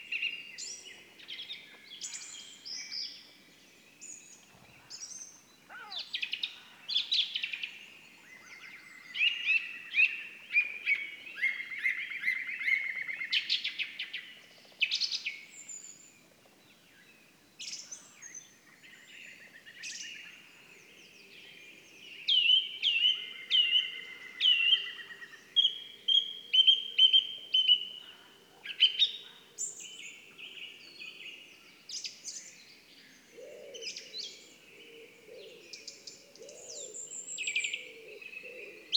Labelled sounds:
Song Thrush (Turdus philomelos)
- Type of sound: song